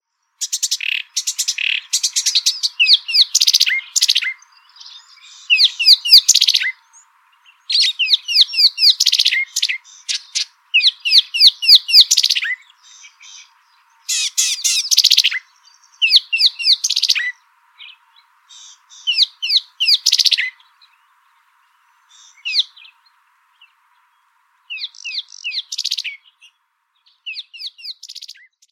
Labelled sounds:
Rattling Cisticola (Cisticola chiniana)
- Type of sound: call
- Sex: male
- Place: Moqhaka Local Municipality, Northern Free State, Free State, South Africa
- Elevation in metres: 1300
- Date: 2021-03-11 06:30
- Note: Very busy call along Vaal river